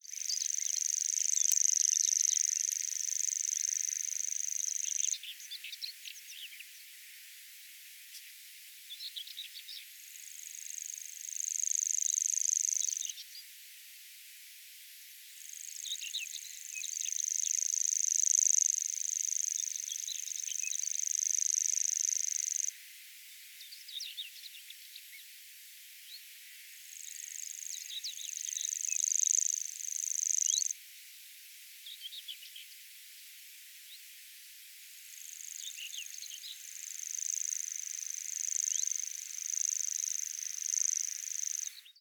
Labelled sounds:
Common Grasshopper Warbler (Locustella naevia)
- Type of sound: song
- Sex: male
- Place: Veghel, Veghel, North Brabant, Netherlands
- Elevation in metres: 10
- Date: 2013-04-22 13:07